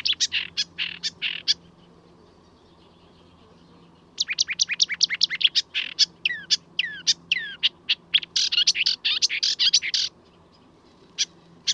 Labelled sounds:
Marsh Warbler (Acrocephalus palustris)
- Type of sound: song